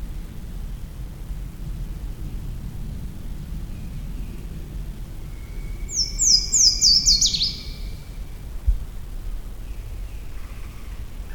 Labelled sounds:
Louisiana Waterthrush (Parkesia motacilla)
- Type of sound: song